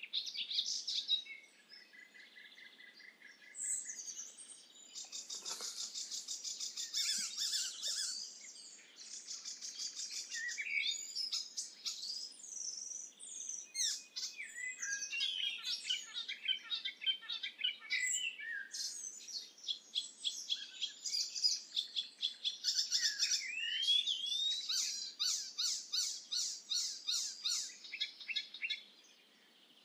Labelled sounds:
Icterine Warbler (Hippolais icterina)
- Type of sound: song